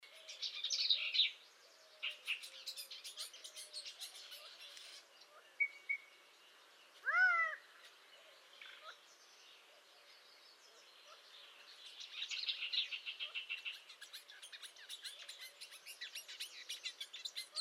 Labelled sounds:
Bell's Vireo (Vireo bellii)
- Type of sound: song
- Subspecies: arizonae
- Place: San Bernardino National Wildlife Refuge, Cochise County, Arizona, United States
- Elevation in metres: 1100
- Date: 2015-06-07 07:24
- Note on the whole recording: singing from 1-2m up in a mesquite bosque; a couple of excited tinkling songs at the start, e.g. after 0:13; bird closer and louder after 3:40